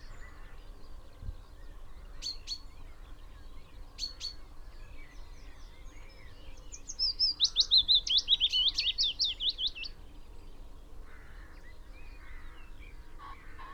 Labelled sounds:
Willow Warbler (Phylloscopus trochilus)
- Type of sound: song